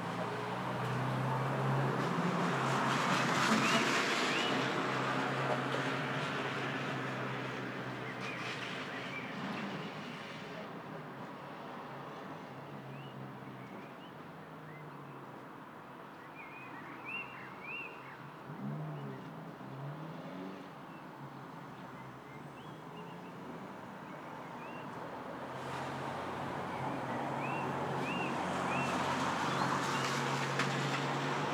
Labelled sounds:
Common Blackbird (Turdus merula)
- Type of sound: song